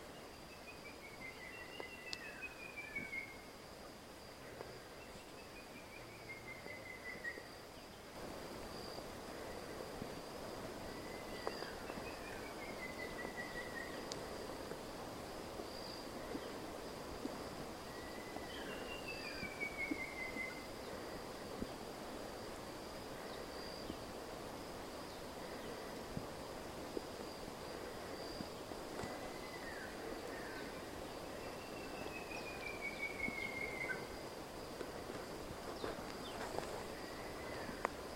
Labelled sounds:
Comoros Cuckooshrike (Ceblepyris cucullatus)
- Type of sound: call